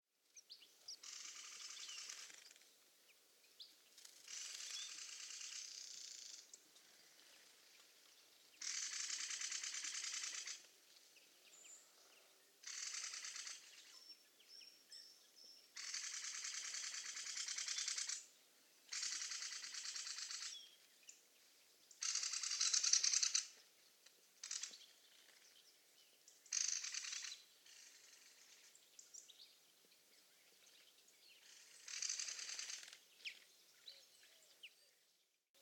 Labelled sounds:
Mistle Thrush (Turdus viscivorus)
- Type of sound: alarm call, call, song
- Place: Priorat (near Ulldemolins), Tarragona, Catalonia, Spain
- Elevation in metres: 600
- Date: 2022-01-03 17:00